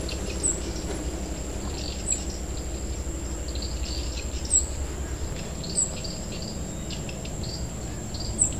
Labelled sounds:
Blue Dacnis (Dacnis cayana)
- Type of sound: call
- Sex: female
- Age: adult
- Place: Cocalinho, Mato Grosso, Brazil
- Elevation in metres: 260
- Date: 2024-03-23 17:47
- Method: in the hand